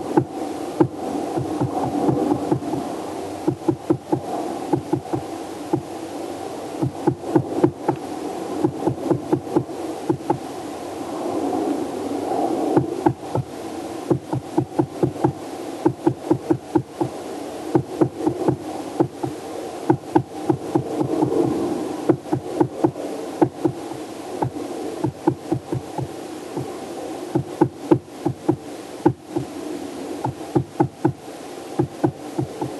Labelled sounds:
Black Woodpecker (Dryocopus martius)
- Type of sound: drumming